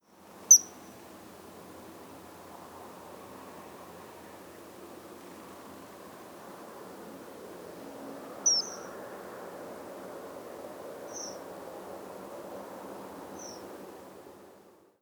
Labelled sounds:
Common Kingfisher (Alcedo atthis)
- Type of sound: flight call
- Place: Gafsa Sud, Gafsa, Tunisia
- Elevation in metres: 150
- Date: 2016-02-11 09:30